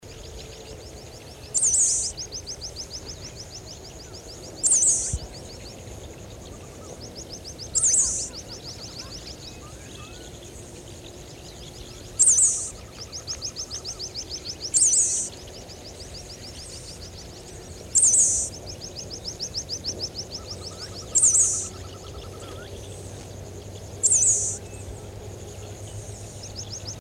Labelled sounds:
Crimson-breasted Finch (Rhodospingus cruentus)
- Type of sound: song
- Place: Guayas: 3 km E Pacoa Beach, Ecuador
- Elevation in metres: 10
- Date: 2003-02-16